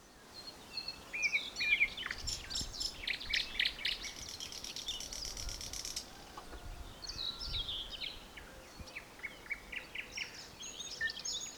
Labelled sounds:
Thrush Nightingale (Luscinia luscinia)
- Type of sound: song
- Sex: male
- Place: Gmina Zawady (near Gora Strykowa), Powiat białostocki, Podlaskie, Poland
- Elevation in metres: 110
- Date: 2022-05-22 12:00